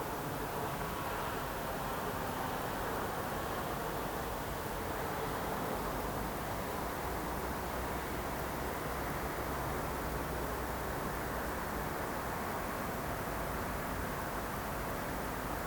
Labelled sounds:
Eurasian Eagle-Owl (Bubo bubo)
- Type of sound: song